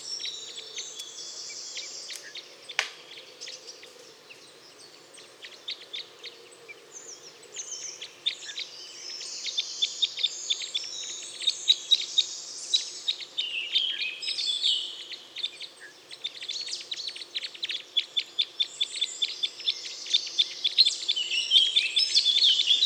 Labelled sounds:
Red Crossbill (Loxia curvirostra)